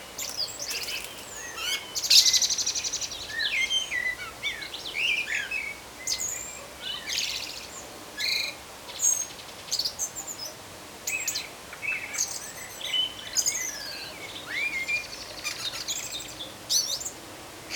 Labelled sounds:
Common Blackbird (Turdus merula)
- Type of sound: subsong